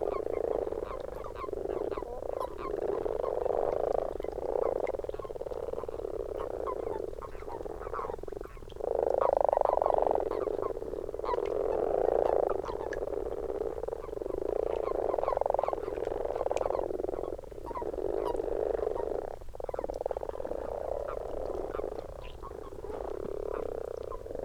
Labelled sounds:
Common Frog (Rana temporaria)
- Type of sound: advertisement call